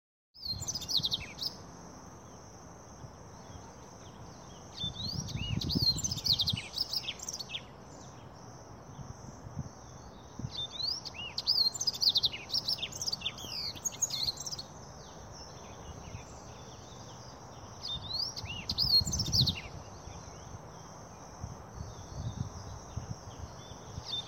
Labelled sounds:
Streaky Seedeater (Crithagra striolata)
- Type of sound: song
- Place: Nairobi, Nairobi County, Kenya
- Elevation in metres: 1800
- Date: 2017-04-27 18:45